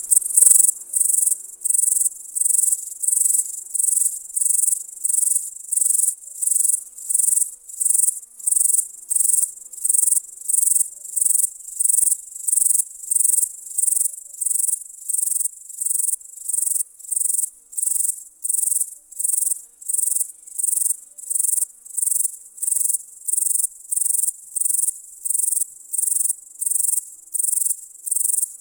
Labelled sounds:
Calabrian Green Bush-cricket (Tettigonia silana)
- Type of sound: calling song
- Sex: male
- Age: adult
- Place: (Basilicata) Lago Ampolina, Italy
- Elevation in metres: 1315
- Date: 2010-06-18 18:35